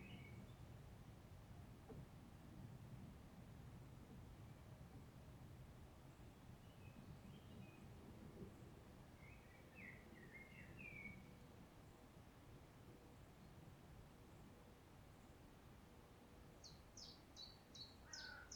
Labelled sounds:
Common Chiffchaff (Phylloscopus collybita)